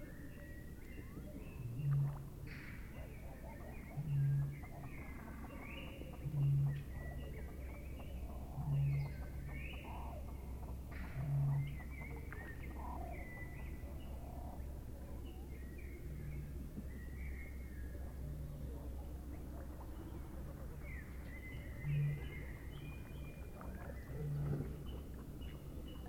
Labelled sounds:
Eurasian Bittern (Botaurus stellaris)
- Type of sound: song